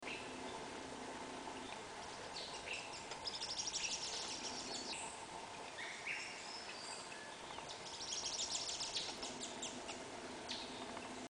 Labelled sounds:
Bay-ringed Tyrannulet (Phylloscartes sylviolus)
- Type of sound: call
- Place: Aymoré, PARNA Serra do Itajaí, Guabiruba, Santa Catarina, Brazil
- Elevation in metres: 350
- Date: 2011-06-27 10:30